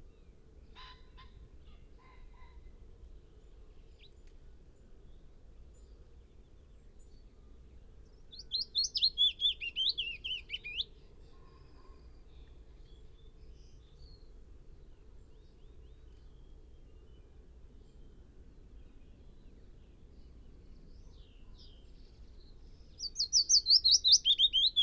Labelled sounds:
Willow Warbler (Phylloscopus trochilus)
- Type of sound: song